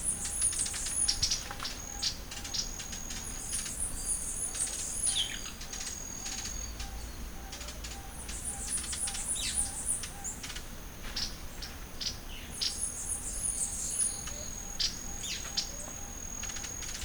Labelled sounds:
Dusky-faced Tanager (Mitrospingus cassinii)
- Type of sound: call